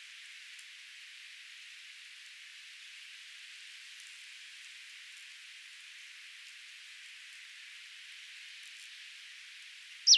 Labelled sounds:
Dusky Warbler (Phylloscopus fuscatus)
- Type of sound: song